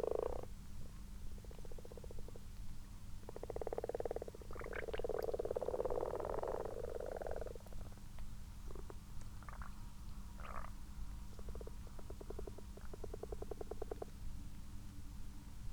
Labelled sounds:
Common Frog (Rana temporaria)
- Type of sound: advertisement call